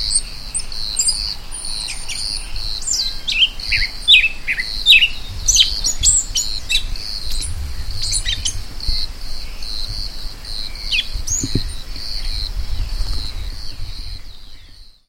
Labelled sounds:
Yellow-legged Thrush (Turdus flavipes)
- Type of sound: song